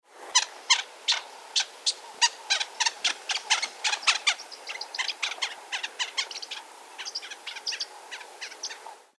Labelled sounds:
Greater Honeyguide (Indicator indicator)
- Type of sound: call
- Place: Nanzhila plains, Kafue National Park, Southern Province, Zambia
- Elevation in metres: 1000
- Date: 2020-07-10